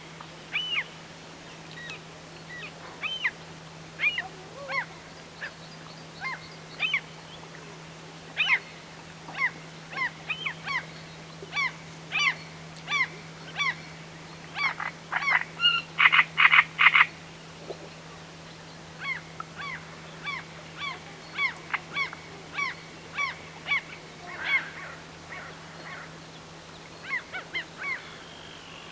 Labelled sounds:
Common Gull (Larus canus)